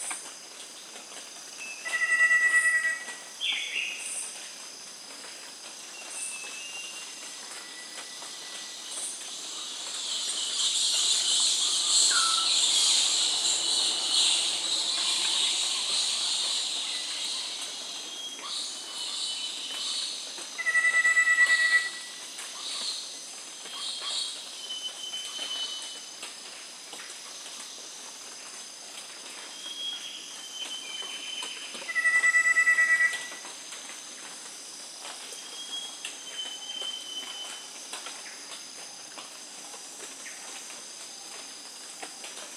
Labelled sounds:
Banded Yellow Robin (Gennaeodryas placens)